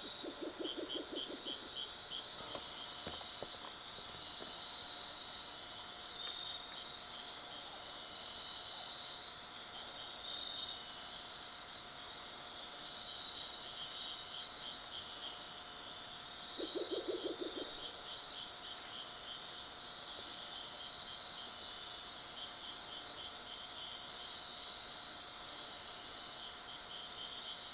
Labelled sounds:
Spectacled Owl (Pulsatrix perspicillata)
- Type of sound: song